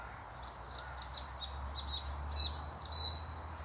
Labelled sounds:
Grey Fantail (Rhipidura albiscapa)
- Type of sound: song
- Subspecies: alisteri
- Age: adult
- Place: Aspley, Brisbane City, Queensland, Australia
- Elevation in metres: 30
- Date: 2020-05-10 12:19